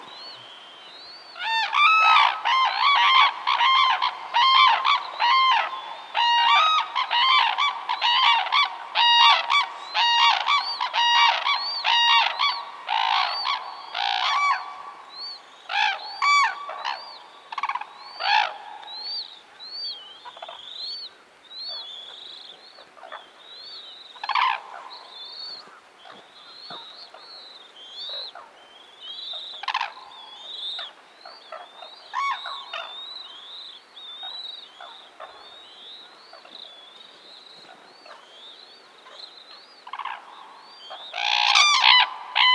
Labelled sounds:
Red-crowned Crane (Grus japonensis)
- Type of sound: begging call, call
- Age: adult, juvenile
- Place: Tsurumidai, Japan
- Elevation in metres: 40
- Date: 2023-12-13 15:00